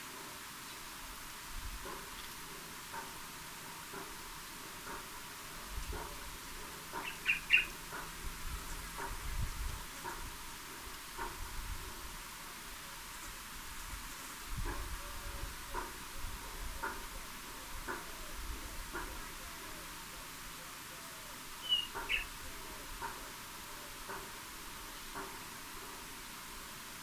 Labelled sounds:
White-spectacled Bulbul (Pycnonotus xanthopygos)
- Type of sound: song